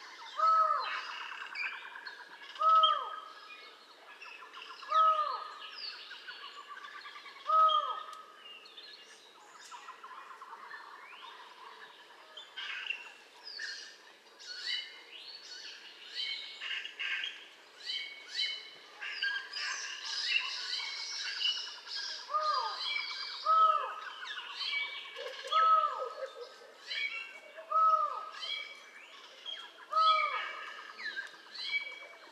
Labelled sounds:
Collared Forest Falcon (Micrastur semitorquatus)
- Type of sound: call